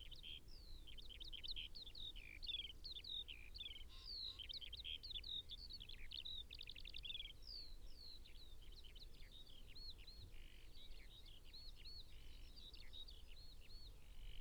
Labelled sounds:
Eurasian Skylark (Alauda arvensis)
- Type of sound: song